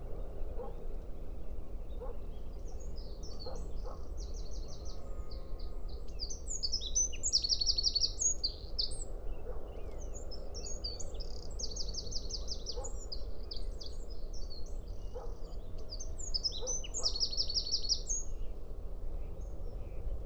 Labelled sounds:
Eurasian Wren (Troglodytes troglodytes)
- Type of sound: song
- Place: Tacumshin Lake (East End), County Wexford, Ireland
- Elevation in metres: 0
- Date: 2023-01-27 17:00
- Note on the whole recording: Dusk repeated song